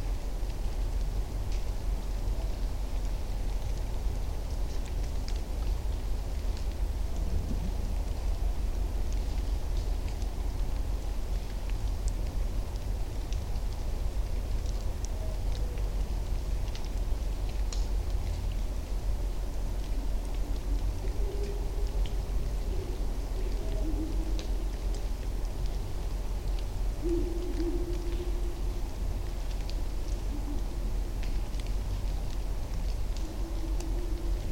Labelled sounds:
Ural Owl (Strix uralensis)
- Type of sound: song